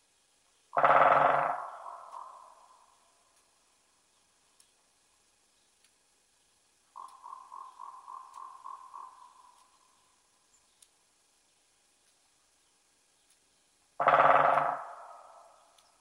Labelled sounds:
Great Spotted Woodpecker (Dendrocopos major)